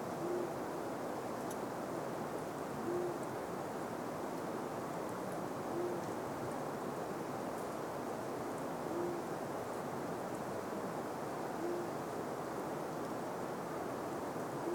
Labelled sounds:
Long-eared Owl (Asio otus)
- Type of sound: song